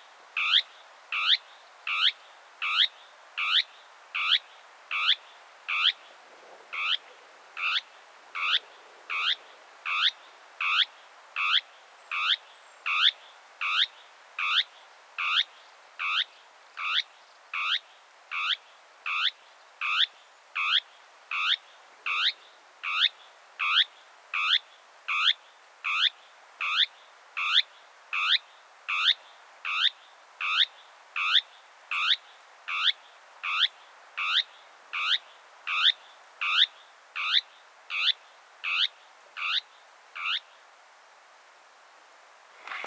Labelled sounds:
Dusky Tapaculo (Scytalopus fuscus)
- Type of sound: song